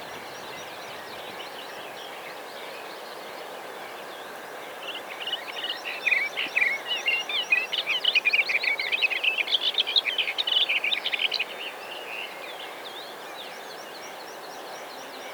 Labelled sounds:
Booted Warbler (Iduna caligata)
- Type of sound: song